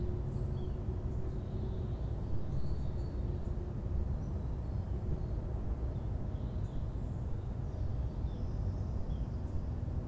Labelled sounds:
Little Ringed Plover (Charadrius dubius)
- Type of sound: flight call
- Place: Tarnos, Landes, Nouvelle-Aquitaine, France
- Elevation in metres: 40
- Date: 2017-09-22 07:30
- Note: Permanent night recording from my balcony, located in peri-urban context to 5km from the Atlantic coastal, close to the Pyrenees. Night monitoring of migratory birds. No filter